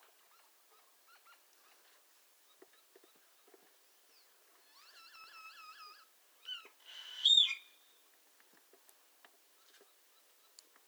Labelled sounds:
Great-tailed Grackle (Quiscalus mexicanus)